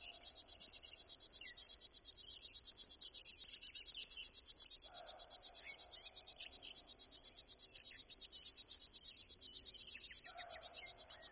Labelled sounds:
River Warbler (Locustella fluviatilis)
- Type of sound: song